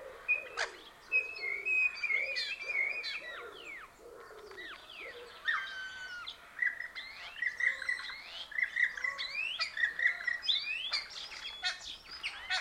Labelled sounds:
Common Starling (Sturnus vulgaris)
- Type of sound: song